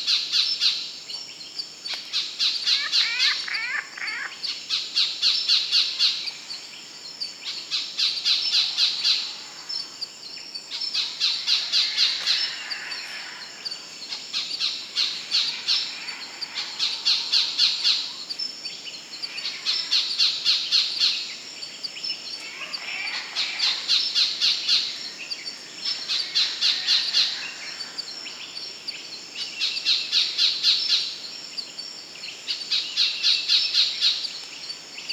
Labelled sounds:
White-faced Robin (Tregellasia leucops)
- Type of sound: song